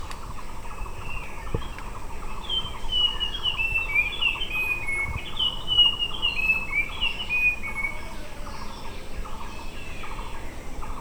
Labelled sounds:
Puff-throated Babbler (Pellorneum ruficeps)
- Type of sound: song
- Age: adult
- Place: Golaghat (near Hatikhuli T.E.), Upper Assam Division, Assam, India
- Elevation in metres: 110
- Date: 2023-03-07 07:30